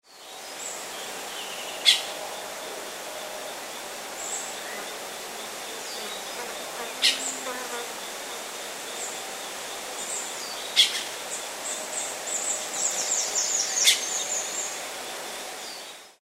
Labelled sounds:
Flame-rumped Tanager (Ramphocelus flammigerus)
- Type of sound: song
- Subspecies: flammigerus
- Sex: male
- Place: PRN Barbas -Bremen // Sendero Yarumal, Colombia
- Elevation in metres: 1700
- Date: 2019-02-28 11:00